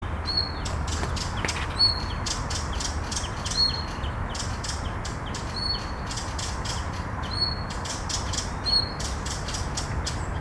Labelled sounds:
Redwing (Turdus iliacus)
- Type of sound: alarm call
- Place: Cheboksary, gorod Cheboksary, Chuvashia, Russian Federation
- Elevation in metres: 170
- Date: 2016-06-19 13:00